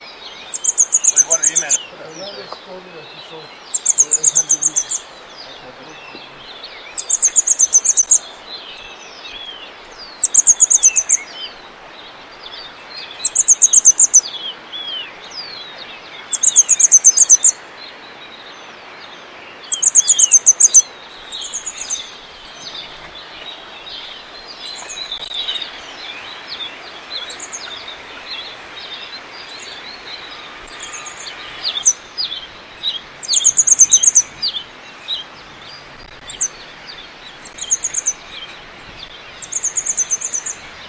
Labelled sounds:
Cinereous Conebill (Conirostrum cinereum)
- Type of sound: call, song
- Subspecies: littorale
- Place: Encañada, Cajamarca, Peru
- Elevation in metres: 3200
- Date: 2014-05-16 06:00